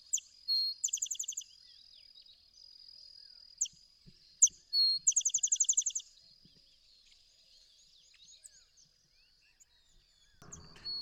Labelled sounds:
Rufous-winged Sparrow (Peucaea carpalis)